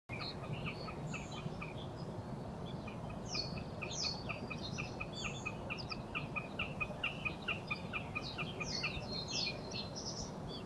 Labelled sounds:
Common Snipe (Gallinago gallinago)
- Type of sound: call
- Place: Brandenburg (near Heidesee), Brandenburg, Germany
- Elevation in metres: 40
- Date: 2017-07-03 05:56